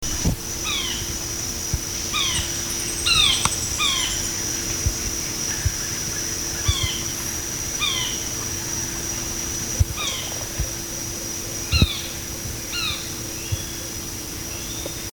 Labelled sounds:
Dusky-chested Flycatcher (Myiozetetes luteiventris)
- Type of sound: song
- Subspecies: luteiventris
- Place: Gareno Lodge, 80km east of Tena, Napo, Ecuador
- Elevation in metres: 400
- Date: 2007-02-27 07:30